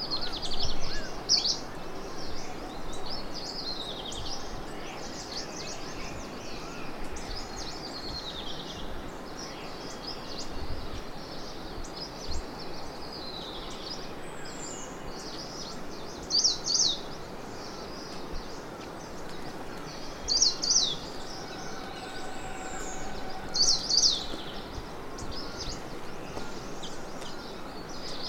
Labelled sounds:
Hume's Leaf Warbler (Phylloscopus humei)